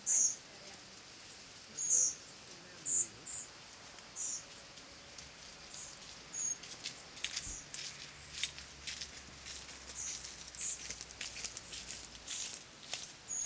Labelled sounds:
Mediterranean Flycatcher (Muscicapa tyrrhenica)
- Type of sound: call